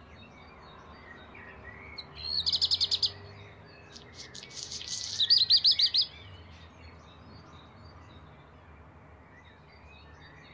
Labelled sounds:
Black Redstart (Phoenicurus ochruros)
- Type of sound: song